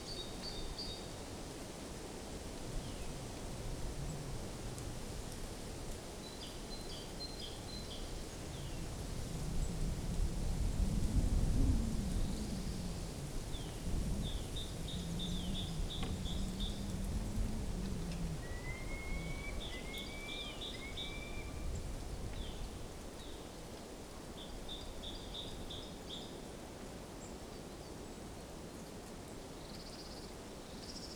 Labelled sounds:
Peregrine Falcon (Falco peregrinus)